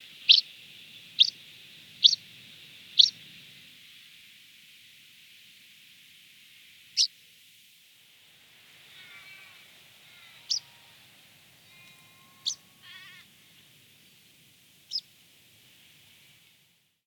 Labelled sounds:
Australian Pipit (Anthus australis)
- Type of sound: call, flight call
- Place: Kurnell, New South Wales, Australia
- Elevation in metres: 0
- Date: 2017-08-26 09:40
- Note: Flushed bird flying in an arc around me